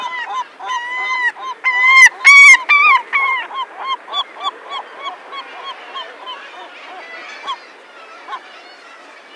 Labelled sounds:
European Herring Gull (Larus argentatus)
- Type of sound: call
- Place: Lummenfelsen, Heligoland, Schleswig-Holstein, Germany
- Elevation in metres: 20
- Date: 2021-06-22 16:51